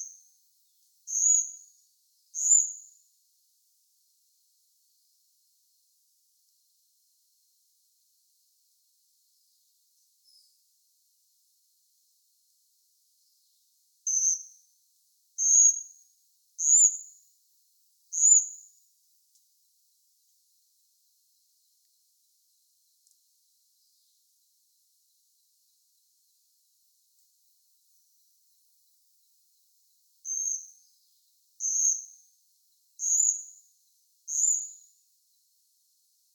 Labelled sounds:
Yellow-olive Flatbill (Tolmomyias sulphurescens)
- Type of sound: song